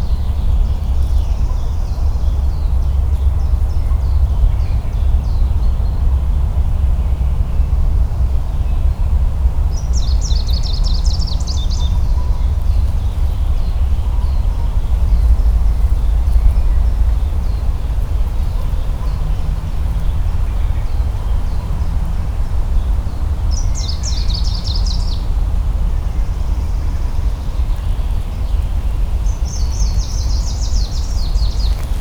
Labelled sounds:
Greenish Warbler (Phylloscopus trochiloides)
- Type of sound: song